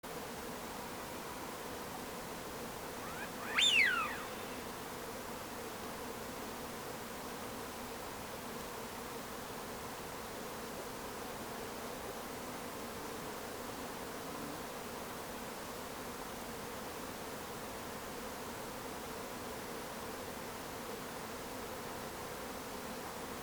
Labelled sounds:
Eurasian Wigeon (Mareca penelope)
- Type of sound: song
- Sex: male
- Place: Momskiy Natsional'nyy Ulus, Sakha Republic, Russian Federation
- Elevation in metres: 500
- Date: 2021-06-12 22:00